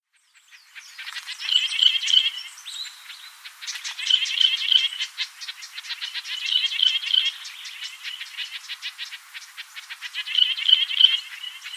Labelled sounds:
Cape Batis (Batis capensis)
- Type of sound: song
- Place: Shaw Park, Bathurst District, Eastern Cape, South Africa
- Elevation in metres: 70
- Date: 2017-05-18 09:34
- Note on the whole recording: Group of birds flitting about in trees in riverine forest